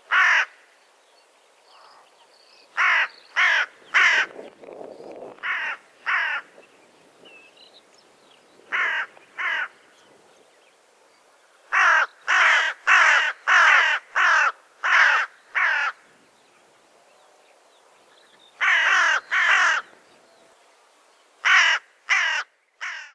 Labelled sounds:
Carrion Crow (Corvus corone)
- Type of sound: alarm call